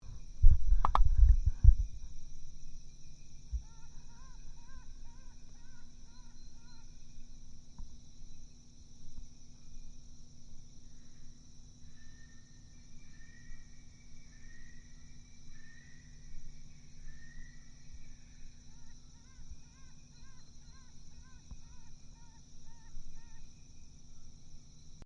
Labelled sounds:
Spot-breasted Ibis (Bostrychia rara)
- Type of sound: call
- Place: American University of Central Africa (AUCA), Equatorial Guinea
- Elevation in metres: 650
- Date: 2016-01-05 06:00
- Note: Two series of 'har har har' calls coming from flooded lowland forest near a road clearing. The screeching calls in the middle of the recording are what I believe to be Pternistis squamatus. eBird checklist